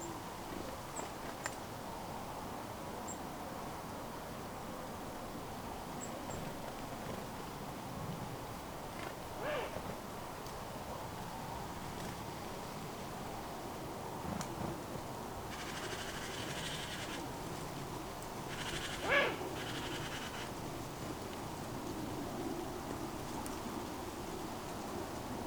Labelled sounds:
Eurasian Eagle-Owl (Bubo bubo)